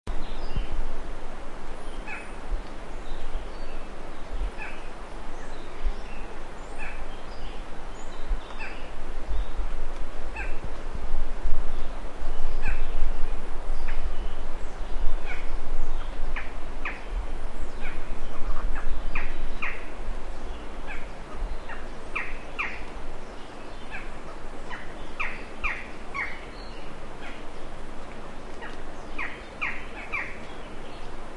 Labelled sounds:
Barred Forest Falcon (Micrastur ruficollis)
- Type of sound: call
- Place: Paz de las Aves, Pichincha, Ecuador
- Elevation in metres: 1800
- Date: 2007-11-15 06:40
- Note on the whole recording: starts with M. ruficollis -like call, then song